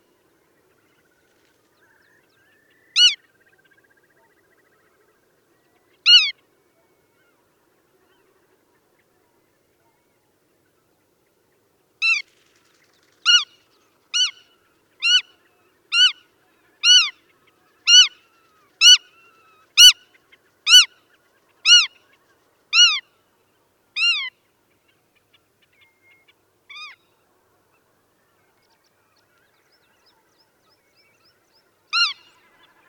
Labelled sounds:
Black-tailed Godwit (Limosa limosa)
- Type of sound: alarm call